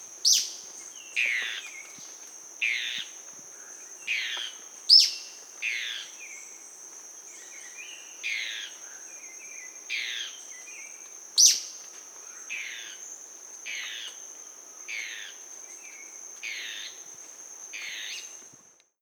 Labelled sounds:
Dusky-throated Antshrike (Thamnomanes ardesiacus)
- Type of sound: call
- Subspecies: ardesiacus
- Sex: male
- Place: Reserva Natural La Isla Escondida, Orito, Putumayo, Colombia
- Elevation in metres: 850
- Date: 2018-12-27 17:00
- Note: two different call types, same ind. as XC449217